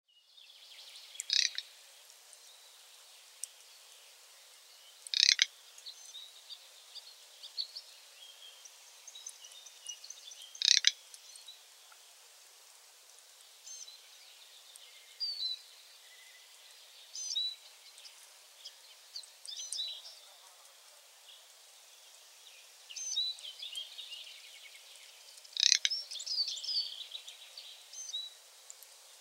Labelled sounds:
Garganey (Spatula querquedula)
- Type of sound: call
- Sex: male
- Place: Lümanda vald, Saaremaa, Estonia
- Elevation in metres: 0
- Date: 2017-06-06 08:44